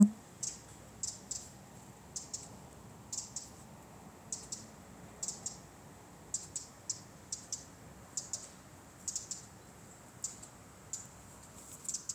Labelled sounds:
Eurasian Wren (Troglodytes troglodytes)
- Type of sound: call
- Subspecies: troglodytes
- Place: Gmina Kęty (near Kęty), Powiat oświęcimski, Małopolskie, Poland
- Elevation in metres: 280
- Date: 2023-11-03 10:45